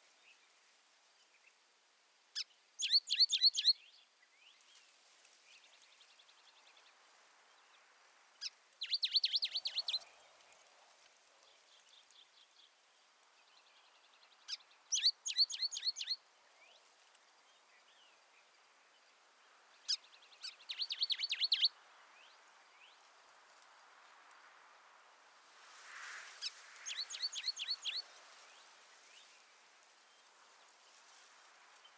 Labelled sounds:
Canyon Towhee (Melozone fusca)
- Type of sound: song